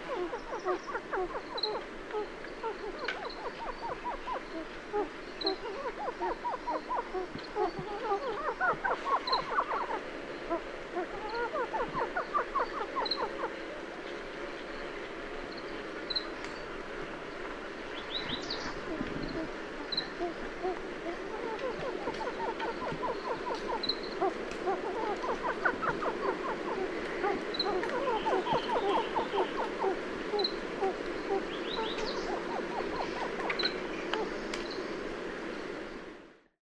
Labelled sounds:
Arabian Partridge (Alectoris melanocephala)
- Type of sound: call